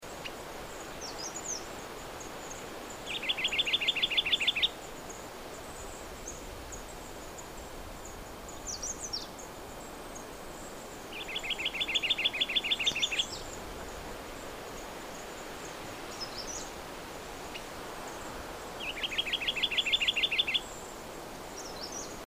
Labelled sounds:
White-browed Nuthatch (Sitta victoriae)
- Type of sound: song
- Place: Mount Victoria, Myanmar
- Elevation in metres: 2900
- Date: 2011-01-15 07:00